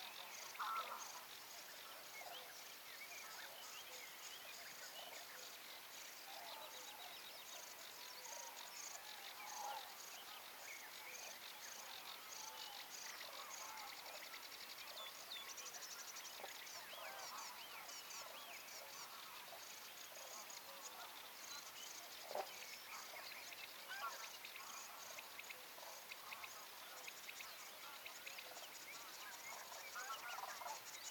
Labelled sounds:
Common Crane (Grus grus)
- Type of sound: call